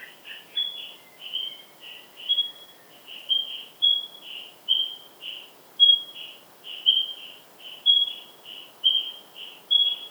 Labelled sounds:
Olive Sunbird (Cyanomitra olivacea)
- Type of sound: song